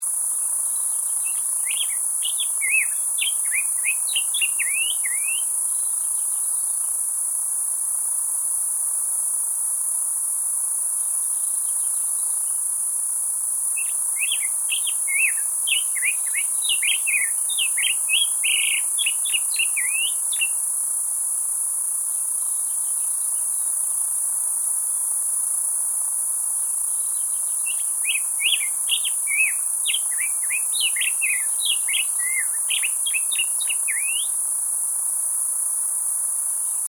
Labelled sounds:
Black-headed Grosbeak (Pheucticus melanocephalus)
- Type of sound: song, cicadas
- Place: Sierra Nevada (near Bridgeport), Mono County, California, United States
- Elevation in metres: 2500
- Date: 2021-06-29 08:00